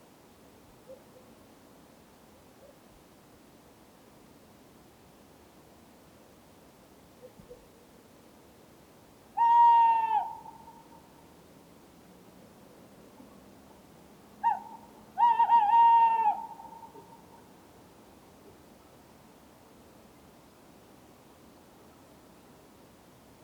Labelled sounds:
Tawny Owl (Strix aluco)
- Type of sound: song